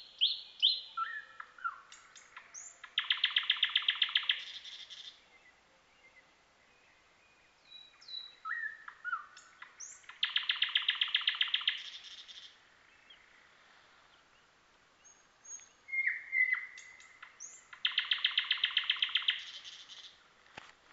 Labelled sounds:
Thrush Nightingale (Luscinia luscinia)
- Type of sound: song